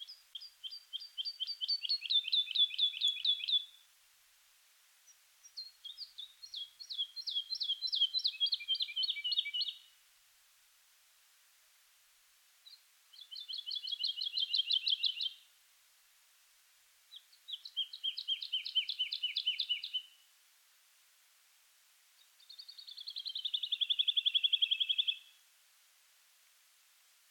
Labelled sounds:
Woodlark (Lullula arborea)
- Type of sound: song